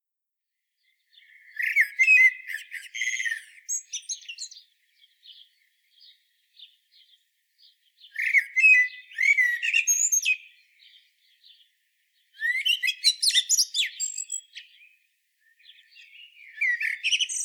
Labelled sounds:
Common Blackbird (Turdus merula)
- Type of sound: song
- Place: Recklinghausen, Ruhrgebiet, Nordrhein-Westfalen, Germany
- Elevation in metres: 60
- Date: 2016-05-01 14:39